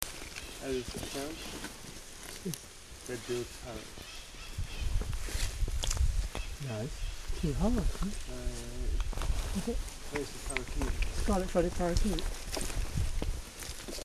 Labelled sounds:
Scarlet-fronted Parakeet (Psittacara wagleri)
- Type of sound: flight call
- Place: RNA El Dorado, Sierra de Santa Marta, Magdalena, Colombia
- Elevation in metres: 1800
- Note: Apologies for human voices